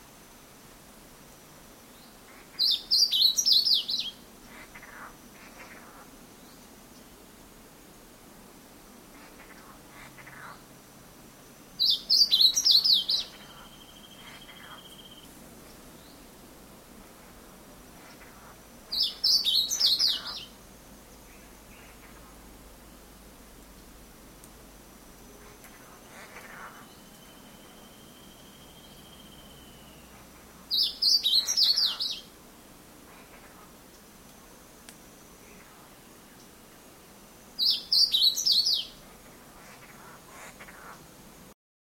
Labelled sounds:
Blackish-blue Seedeater (Amaurospiza moesta)
- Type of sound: song